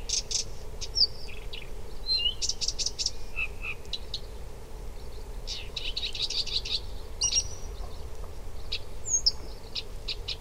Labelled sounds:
Blyth's Reed Warbler (Acrocephalus dumetorum)